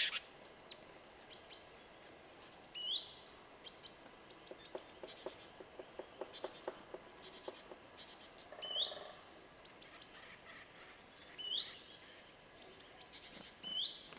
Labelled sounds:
Great Tit (Parus major)
- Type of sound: call